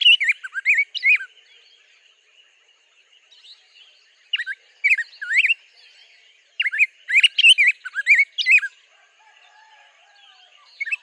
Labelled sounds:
Yellow Grosbeak (Pheucticus chrysopeplus)
- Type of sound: song